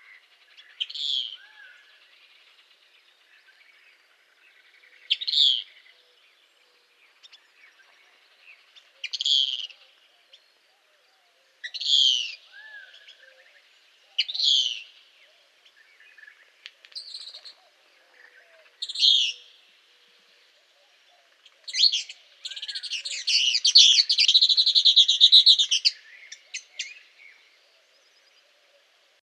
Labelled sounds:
Thick-billed Kingbird (Tyrannus crassirostris)
- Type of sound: call